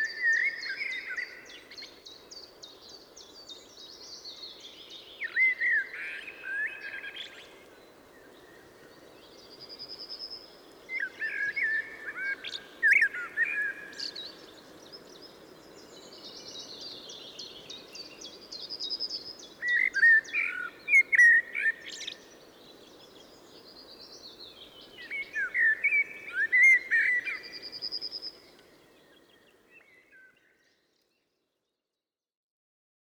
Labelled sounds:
Common Blackbird (Turdus merula)
- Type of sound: song